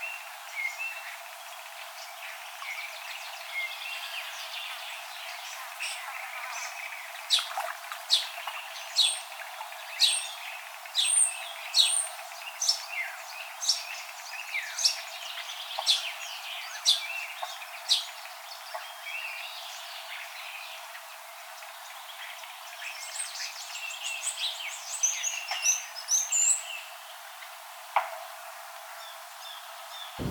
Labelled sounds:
Common Starling (Sturnus vulgaris)
- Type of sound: song